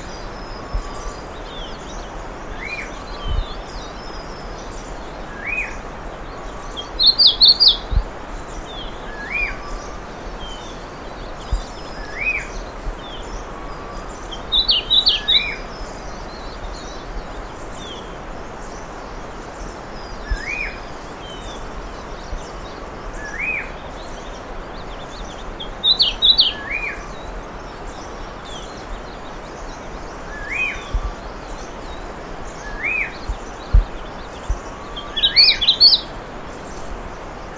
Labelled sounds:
Whistler's Warbler (Phylloscopus whistleri)
- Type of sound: song